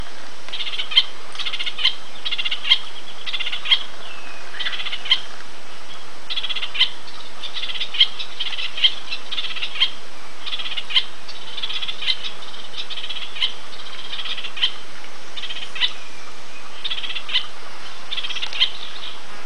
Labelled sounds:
Rufous-capped Spinetail (Synallaxis ruficapilla)
- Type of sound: song
- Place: Taió, Santa Catarina, Brazil
- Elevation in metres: 440
- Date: 2010-11-07 13:46